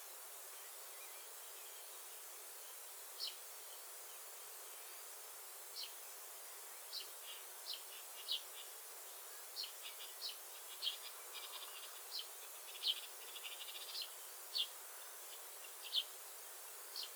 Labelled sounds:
Eurasian Tree Sparrow (Passer montanus)